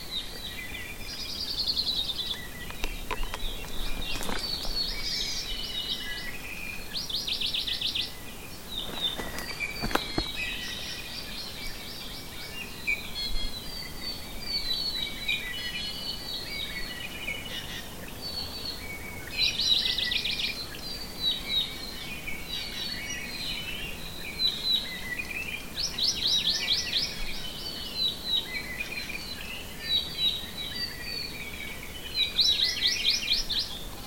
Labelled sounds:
Hawaii Creeper (Loxops mana)
- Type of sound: song
- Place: Kipuka Ainahou, Pu'u O'o Trail, Hawaii County, Hawaii, United States
- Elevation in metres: 1800
- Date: 2011-04-17 12:11